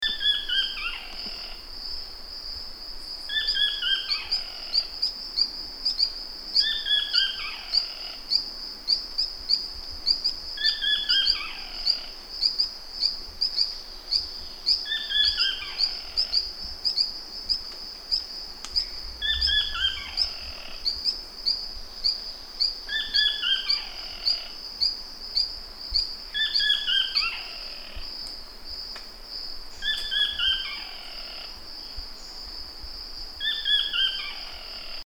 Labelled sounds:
Buff-throated Foliage-gleaner (Automolus ochrolaemus)
- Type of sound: song
- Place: Comodoro, State of Mato Grosso, Brazil
- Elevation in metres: 550
- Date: 2019-03-14 06:30